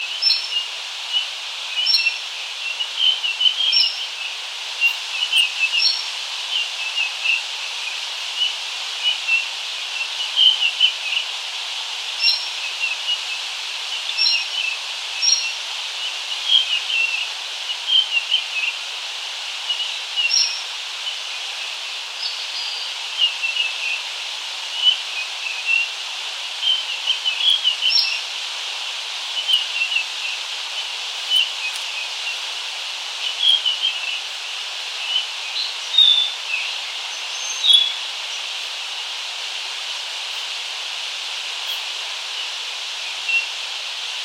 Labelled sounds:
White-starred Robin (Pogonocichla stellata)
- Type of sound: song
- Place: Mullers Mountain Lodge, Lushoto, Tanga Region, Tanzania
- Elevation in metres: 1600
- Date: 2018-12-17 07:00
- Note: Zoom H5 Telinga MKII in secondary growth forest, Starred Forest-robin seen